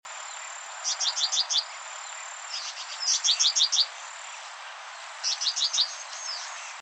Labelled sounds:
Tawny-flanked Prinia (Prinia subflava)
- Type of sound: call
- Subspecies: melanorhyncha
- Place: Ruma National Park, Kenya
- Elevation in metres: 1220
- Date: 2014-11-06 17:30